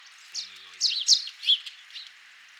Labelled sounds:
Sudan Golden Sparrow (Passer luteus)
- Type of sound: call
- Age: juvenile
- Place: Arrondissement de Quimper (near Île-de-Sein), Finistère, Bretagne, France
- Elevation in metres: 10
- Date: 2023-10-05 19:30